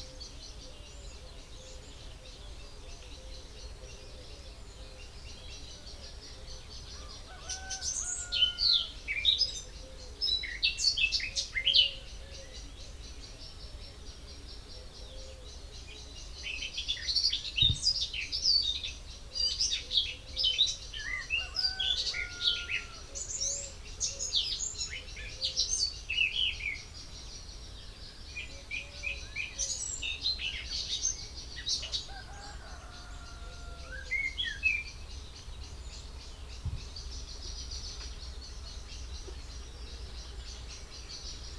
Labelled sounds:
Eurasian Blackcap (Sylvia atricapilla)
- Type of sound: song